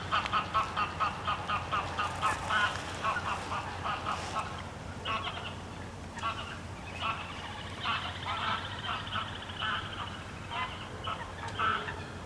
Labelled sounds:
Greylag Goose (Anser anser)
- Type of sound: flight call
- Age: adult
- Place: Arrondissement d'Avranches (near Saint-Jean-le-Thomas), Manche, Normandy, France
- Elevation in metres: 10
- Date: 2023-02-10 11:00